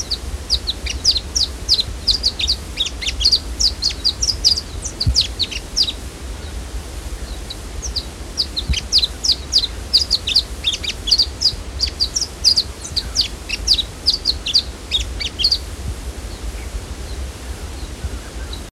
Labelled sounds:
Glossy Flowerpiercer (Diglossa lafresnayii)
- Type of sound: song